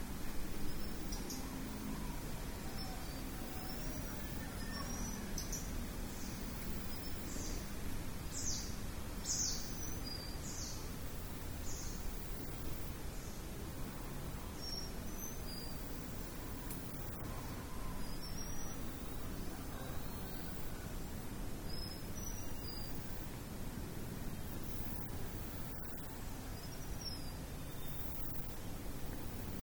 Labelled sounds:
Lompobattang Flycatcher (Ficedula bonthaina)
- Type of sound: song